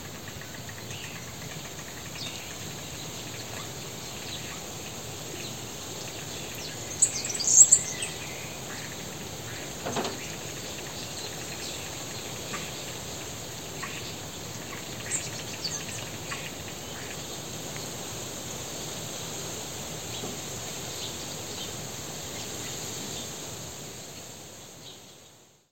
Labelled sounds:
Spotless Starling (Sturnus unicolor)
- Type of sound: song